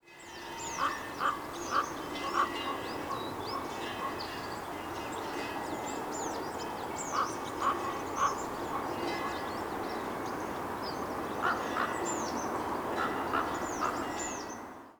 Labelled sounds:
Northern Raven (Corvus corax)
- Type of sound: call
- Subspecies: hispanus
- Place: Puerto de Navacerrada, Cercedilla, Comunidad de Madrid, Spain
- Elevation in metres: 1800
- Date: 2016-08-19 12:15